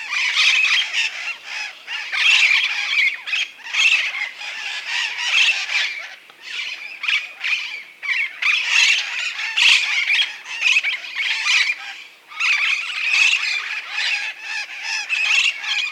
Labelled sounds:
Slender-billed Parakeet (Enicognathus leptorhynchus)